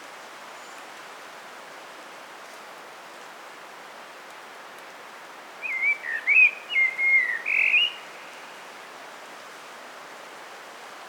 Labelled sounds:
Common Blackbird (Turdus merula)
- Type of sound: song